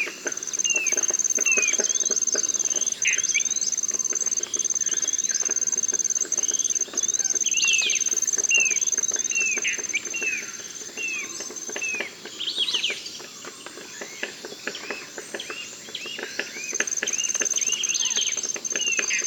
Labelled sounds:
Sclater's Antwren (Myrmotherula sclateri)
- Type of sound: song